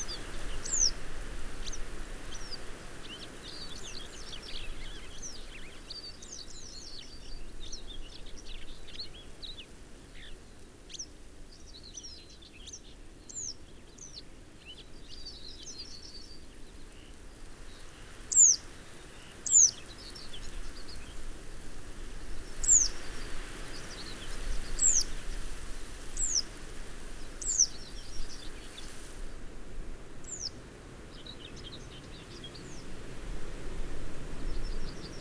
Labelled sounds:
Western Yellow Wagtail (Motacilla flava)